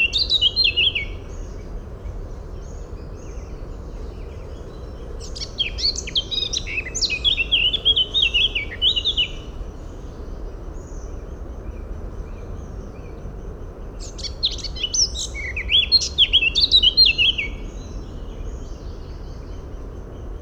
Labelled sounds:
Eurasian Blackcap (Sylvia atricapilla)
- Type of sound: song